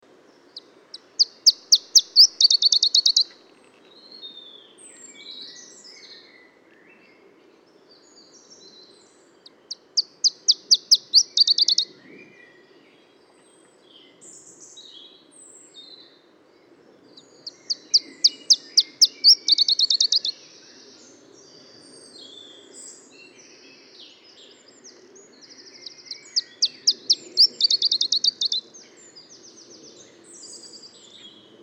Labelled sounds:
Iberian Chiffchaff (Phylloscopus ibericus)
- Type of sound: song
- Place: Zwin, Knokke-Heist, West-Vlaanderen, Belgium
- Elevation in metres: 0
- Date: 2017-04-25